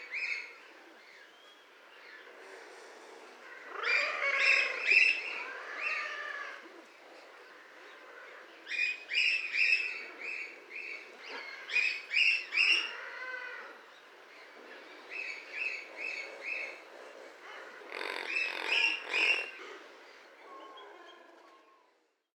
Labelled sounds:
Common Murre (Uria aalge)
- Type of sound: call